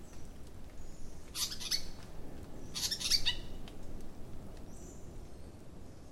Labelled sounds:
Rarotonga Monarch (Pomarea dimidiata)
- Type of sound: call
- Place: Tengatangi, Atiu, Cook Islands, New Zealand
- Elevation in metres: 20
- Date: 2018-09-10 09:30